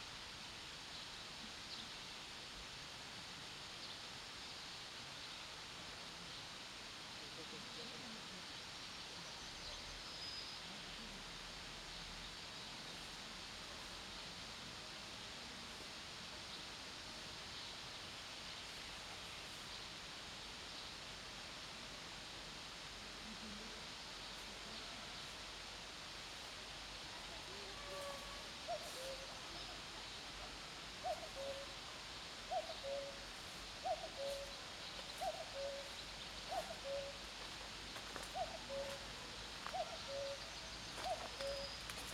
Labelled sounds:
Common Cuckoo (Cuculus canorus)
- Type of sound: song